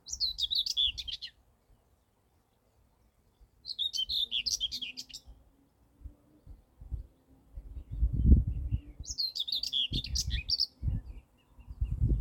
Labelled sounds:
Common Whitethroat (Curruca communis)
- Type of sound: song
- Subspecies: communis
- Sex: male
- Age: adult
- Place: Holyně, Prague, Hlavní město Praha, Czech Republic
- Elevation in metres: 300
- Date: 2021-06-07 19:16
- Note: Singing from a bush at the edge of a meadow by the village